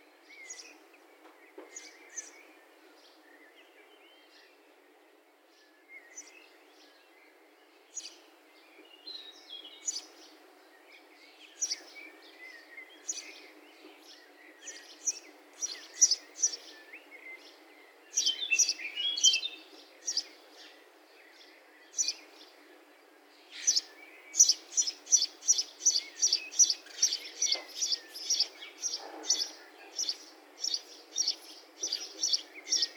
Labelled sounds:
House Sparrow (Passer domesticus)